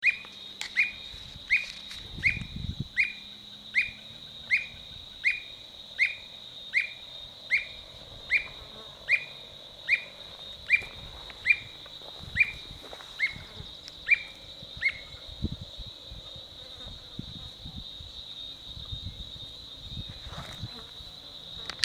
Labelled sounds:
Squirrel Cuckoo (Piaya cayana)
- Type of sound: call
- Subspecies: thermophila
- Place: RB. Yerbabuena, Departamento de Francisco Morazán, Honduras
- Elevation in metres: 1300
- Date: 2017-04-23 08:30